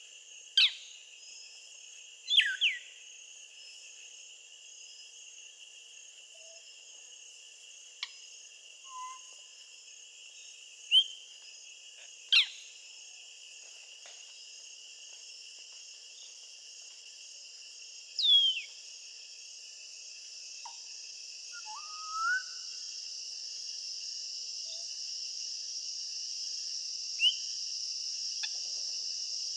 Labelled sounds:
Grey Parrot (Psittacus erithacus)
- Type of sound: song